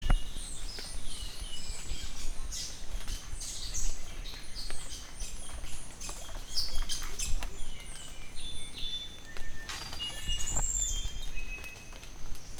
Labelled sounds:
Long-tailed Sabrewing (Pampa excellens)
- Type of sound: song
- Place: Ruiz Cortines, Los Tuxtlas, Veracruz, Mexico
- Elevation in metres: 1200
- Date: 2012-05-22 8:30